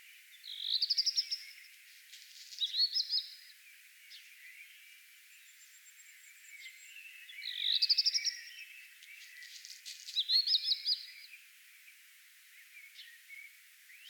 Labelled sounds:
Black Redstart (Phoenicurus ochruros)
- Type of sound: song
- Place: Montardon, Pyrénées-Atlantiques, Aquitaine, France
- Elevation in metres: 200
- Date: 2020-04-22 16:00